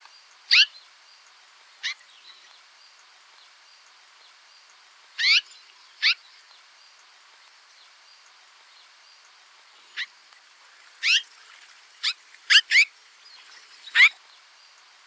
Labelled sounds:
Red-rumped Swallow (Cecropis daurica)
- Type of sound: call
- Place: Cala Moresca, Monte Argentario, Grosseto, Italy
- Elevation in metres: 250
- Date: 2010-07-20 06:00
- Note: perched near mud and in flight